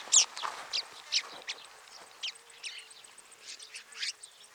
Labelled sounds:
Blyth's Pipit (Anthus godlewskii)
- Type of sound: flight call
- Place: Ögiy, Ulziit, Arkhangai, Mongolia
- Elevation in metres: 1300
- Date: 2022-09-09 08:00